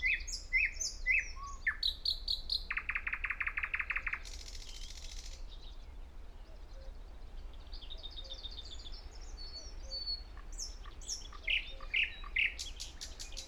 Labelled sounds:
Thrush Nightingale (Luscinia luscinia)
- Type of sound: song